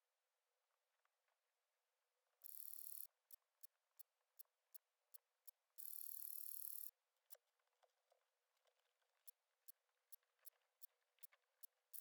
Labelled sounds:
Caribbean meadow katydid (Conocephalus cinereus)
- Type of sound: calling song